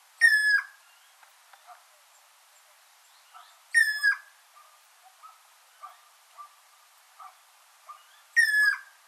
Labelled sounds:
Chestnut-crowned Antpitta (Grallaria ruficapilla)
- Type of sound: call
- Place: Rio Chido Trail, San Lorenzo, Peru
- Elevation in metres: 3000
- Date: 2015-06-18 07:30